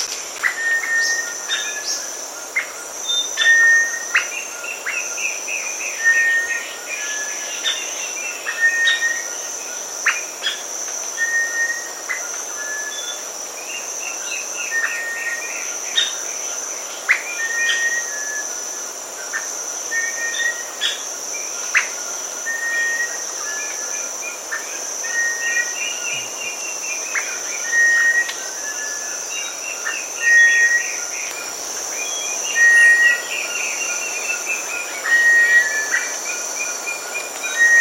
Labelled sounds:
Cinereous Tinamou (Crypturellus cinereus)
- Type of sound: song